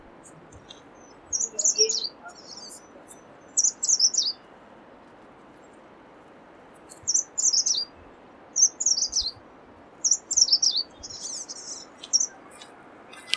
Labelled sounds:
Grey-sided Bush Warbler (Cettia brunnifrons)
- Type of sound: song
- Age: adult
- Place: Yumthang, North Sikkim, Sikkim, India
- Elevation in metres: 3700
- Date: 2019-10-14 06:21